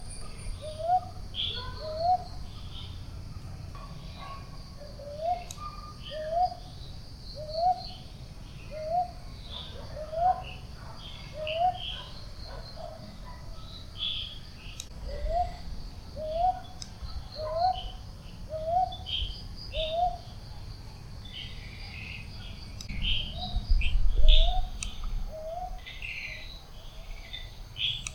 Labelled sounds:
Brown Hawk-Owl (Ninox scutulata)
- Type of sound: call
- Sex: female, male
- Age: adult
- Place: Kodassery, Thrissur, Kerala, India
- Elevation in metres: 30
- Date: 2021-08-15 18:30
- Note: Can be heared from its roosting place every day